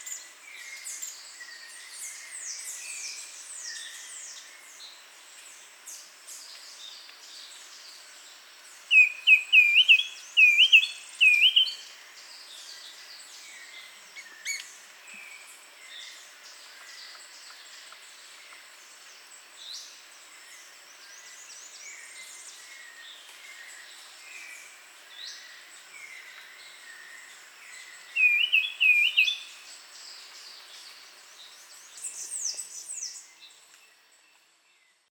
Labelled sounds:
Black-capped Becard (Pachyramphus marginatus)
- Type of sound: song